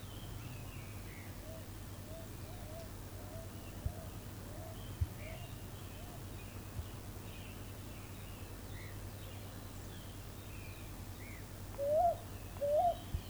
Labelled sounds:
Picui Ground Dove (Columbina picui)
- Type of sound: call